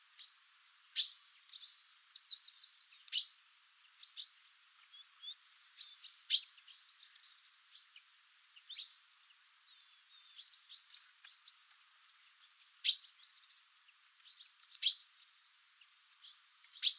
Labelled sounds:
Eurasian Treecreeper (Certhia familiaris)
- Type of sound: call